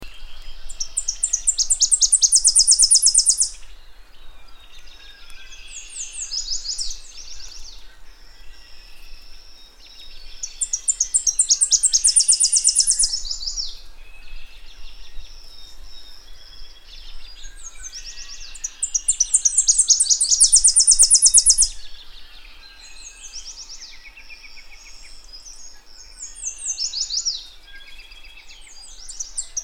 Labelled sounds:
Tennessee Warbler (Leiothlypis peregrina)
- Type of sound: song
- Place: 3 km south of Fishing Lake, SK, Canada
- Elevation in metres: 3
- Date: 2013-05-19 07:55